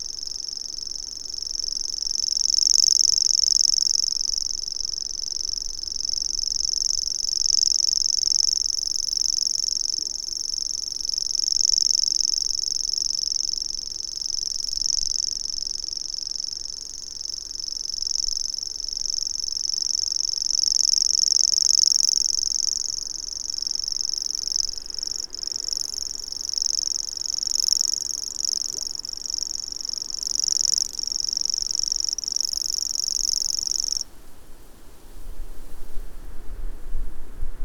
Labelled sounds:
Common Grasshopper Warbler (Locustella naevia)
- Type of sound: song